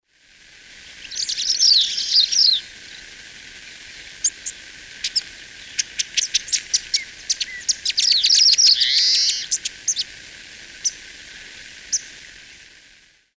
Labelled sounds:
Paramo Pipit (Anthus bogotensis)
- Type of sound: call, song
- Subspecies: bogotensis
- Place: Cotopaxi: Hacienda Yanahurco, Ecuador
- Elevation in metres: 3600
- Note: Moore et al. 2013: Bird Sounds of Ecuador DVD Interaction calls and flight calls (at the end)